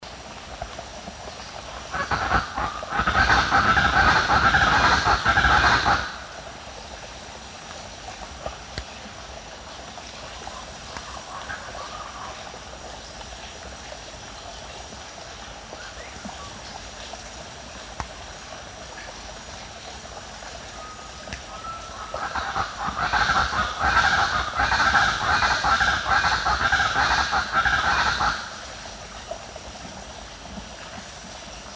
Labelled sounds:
Speckled Chachalaca (Ortalis guttata)
- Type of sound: song
- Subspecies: guttata
- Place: PNN Amacaycau, Leticia, Amazonas, Colombia
- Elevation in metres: 110